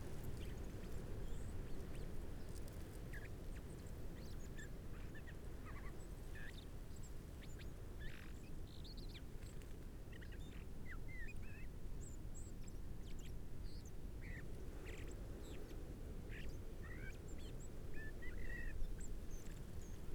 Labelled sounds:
Common Blackbird (Turdus merula)